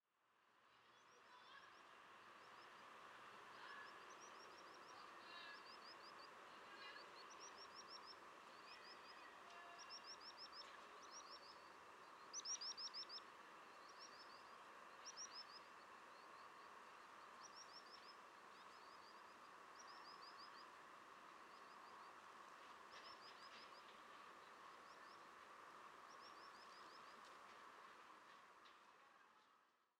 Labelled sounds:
Common Sandpiper (Actitis hypoleucos)
- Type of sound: nocturnal flight call
- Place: Bodegraven, Bodegraven-Reeuwijk, Zuid-Holland, Netherlands
- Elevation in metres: 0
- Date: 2019-05-06 22:01